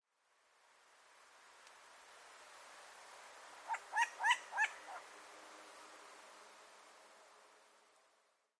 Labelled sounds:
Long-eared Owl (Asio otus)
- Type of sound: alarm call
- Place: Gmina Goczałkowice-Zdrój (near Chybie), Cieszyn County, Silesian Voivodeship, Poland
- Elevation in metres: 260
- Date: 2021-11-20 18:30